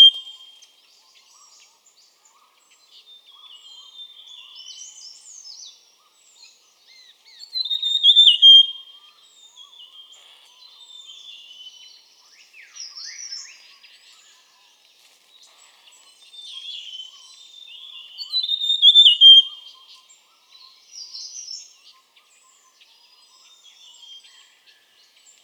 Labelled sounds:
Rufous Sibia (Heterophasia capistrata)